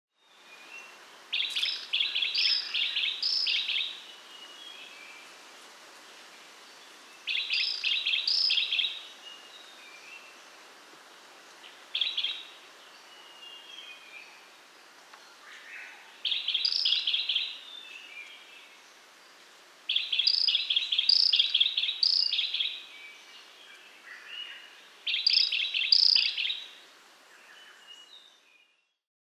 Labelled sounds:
Bar-throated Apalis (Apalis thoracica)
- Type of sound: song
- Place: Chowo forest, Nyika NP, Zambia
- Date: 2017-12-09 08:00
- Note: Duet with female rattle